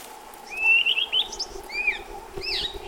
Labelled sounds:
Ruaha Chat (Myrmecocichla collaris)
- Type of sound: song
- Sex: male
- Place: Manyoni, Singida, Tanzania
- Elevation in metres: 1400
- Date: 2014-07-29 16:50
- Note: Seemingly imitating Thick-billed cuckoo. These notes were repeated 3 times, unfortunately I coud only record this part